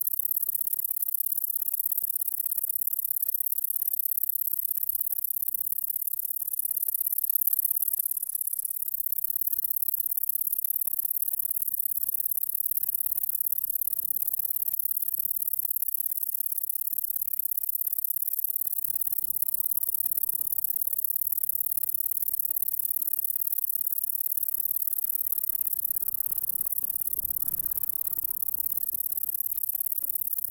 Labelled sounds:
Large Saw-tailed Bush-cricket (Polysarcus denticauda)
- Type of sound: calling song